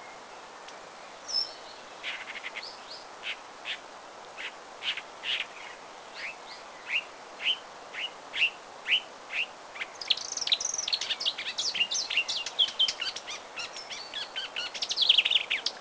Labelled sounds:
Marsh Warbler (Acrocephalus palustris)
- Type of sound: song